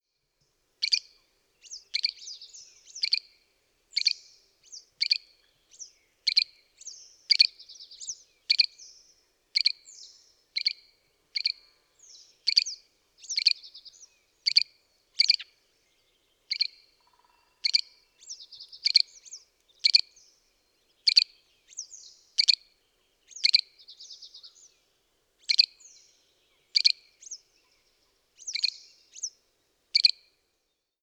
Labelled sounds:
Great Grey Shrike (Lanius excubitor)
- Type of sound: song
- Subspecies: excubitor
- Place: Stensjön, Bjuråker, Hälsingland, Sweden
- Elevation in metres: 340
- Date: 2021-05-13 08:07
- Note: Recorded: General observations: Old-growth northern coniferous forest (Stensjön Nature Reserve). Stand of birch trees next to a lake. The shrike sings from the top of a birch tree. Clear skies. Temperature: 15°C/59 °F. No wind. Recording remarks: Frequency range: 2 to 10 KHz. Same individual as recorded in XC647949, a recording including two other double-note type with frequency ranges 0.5 to 7 kHz and 1.8 to 6 KHz, and XC647994, a recording with a whistling type of song. Other distinguishable species: Sound classification and rendering: Svensson, Mullarney and Zetterström, 2009, Collins Bird Guide, Second Edition, HarperCollinsPublishers Recording equipment: Dodotronic Hi-sound Stereo AOL Parabolic Microphone, Sony PCM-A10 Recorder